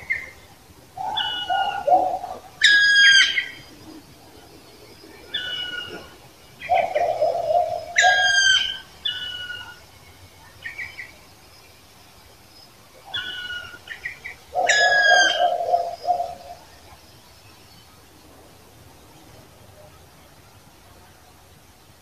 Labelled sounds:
Black Woodpecker (Dryocopus martius)